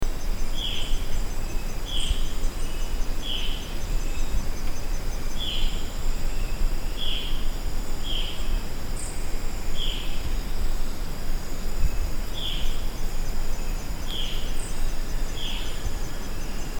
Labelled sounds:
Black-faced Antbird (Myrmoborus myotherinus)
- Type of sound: call
- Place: Ramal Seringal Cachoeira, Xapuri, Acre, Brazil
- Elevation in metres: 260
- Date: 2013-06-24 06:30